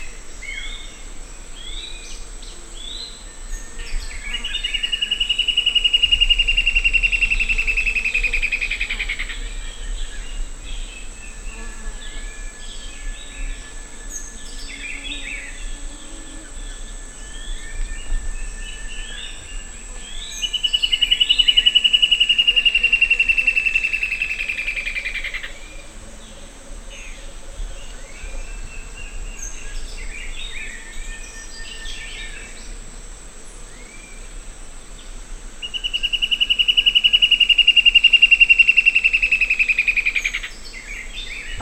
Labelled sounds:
White-browed Antbird (Myrmoborus leucophrys)
- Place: Bolpebra (near Centro), Nicolas Suarez, Departamento de Pando, Bolivia
- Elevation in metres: 280
- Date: 2021-10-07 10:06